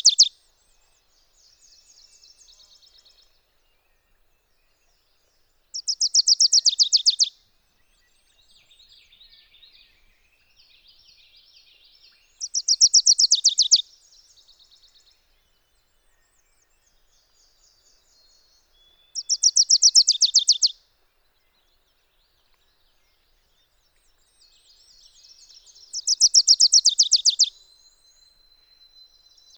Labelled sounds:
Wilson's Warbler (Cardellina pusilla)
- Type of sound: song